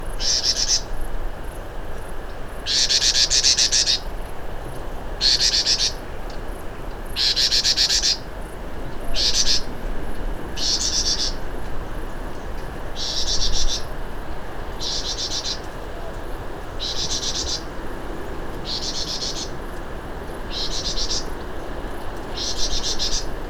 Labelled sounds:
Bewick's Wren (Thryomanes bewickii)
- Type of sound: alarm call
- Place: General Bravo, Nuevo León, Mexico
- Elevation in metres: 260
- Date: 2017-07-21 20:00
- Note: Wildtronics mono amplified Tascam Dr05 Windy